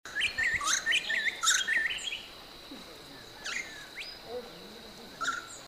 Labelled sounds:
Ornate Melidectes (Melidectes torquatus)
- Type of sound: song?
- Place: Kama Village (Anji Valley) nr Mt Hagen Enga province, Papua New Guinea
- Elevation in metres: 1500
- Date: 2009-07-29 07:30